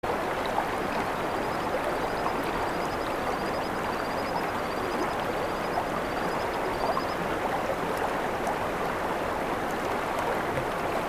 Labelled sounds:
Common Sandpiper (Actitis hypoleucos)
- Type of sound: song
- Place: Khonuu, Momskiy Natsional'nyy Ulus, Respublika Sakha (Yakutiya), Russian Federation
- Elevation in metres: 200
- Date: 2021-06-06 22:00